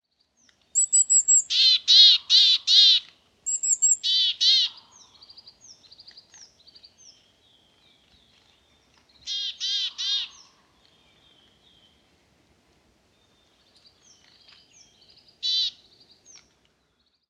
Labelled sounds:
Willow Tit (Poecile montanus)
- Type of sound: call
- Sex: male
- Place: Bådahällan, Umeå Municipality, Västerbotten County, Sweden
- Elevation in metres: 0
- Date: 2023-04-03 08:00